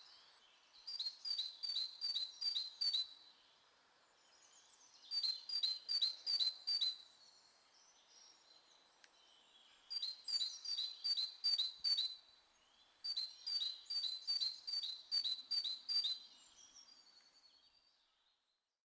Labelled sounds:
Great Tit (Parus major)
- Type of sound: song